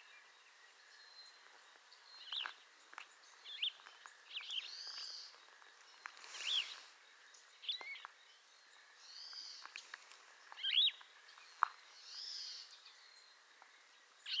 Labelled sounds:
Plumbeous Vireo (Vireo plumbeus)
- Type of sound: song